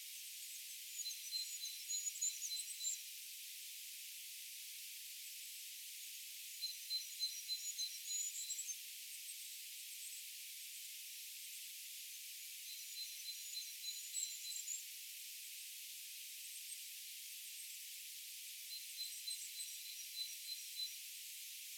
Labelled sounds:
Great Tit (Parus major)
- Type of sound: song